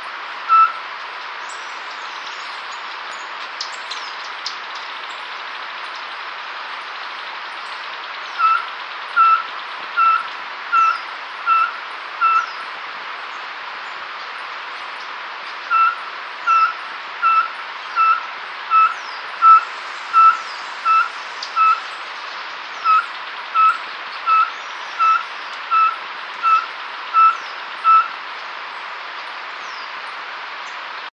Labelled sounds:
Yungas Pygmy Owl (Glaucidium bolivianum)
- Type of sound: song